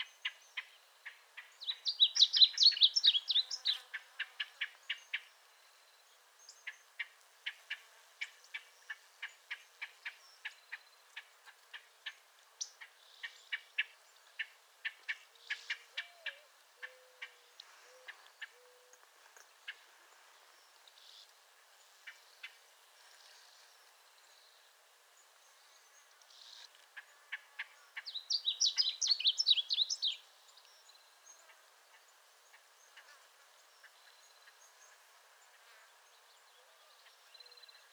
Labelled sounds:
Varied Bunting (Passerina versicolor)
- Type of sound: song